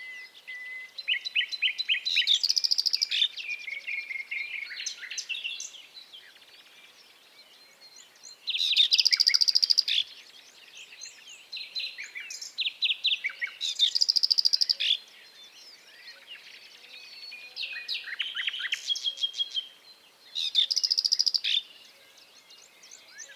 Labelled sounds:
Common Whitethroat (Curruca communis)